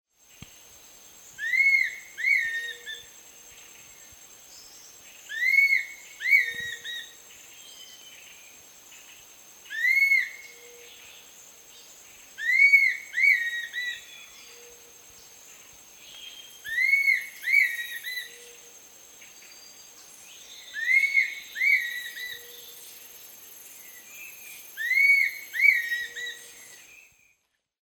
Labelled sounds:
Ochraceous Attila (Attila torridus)
- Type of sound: Subsong
- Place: Rio Palenque, Patricia Pilar, Los Rios, Ecuador
- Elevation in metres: 200
- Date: 2008-07-22 18:40
- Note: Responding to plackback. Bird approached and gave this alternate song. Seemed to be defending territory in open plantation habitat adjacent to old growth forest fragment